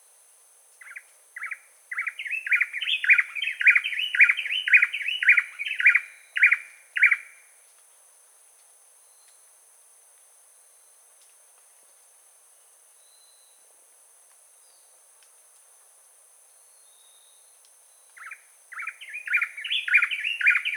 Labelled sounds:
Grey Wren (Cantorchilus griseus)
- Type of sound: song